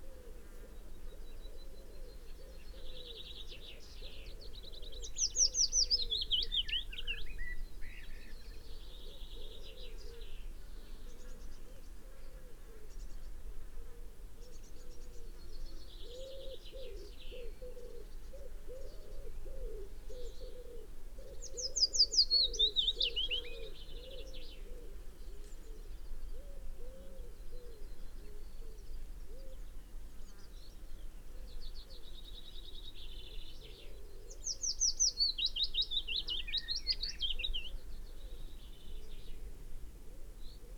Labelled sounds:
Willow Warbler (Phylloscopus trochilus)
- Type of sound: song